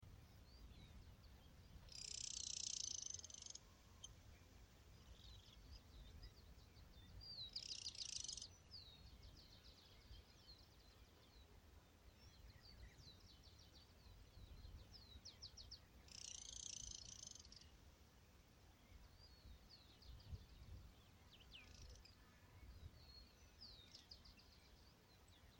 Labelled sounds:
Short-billed Canastero (Asthenes baeri)
- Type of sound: song
- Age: adult
- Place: Federal, Entre Ríos, Argentina
- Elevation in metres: 60
- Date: 2019-09-16 08:00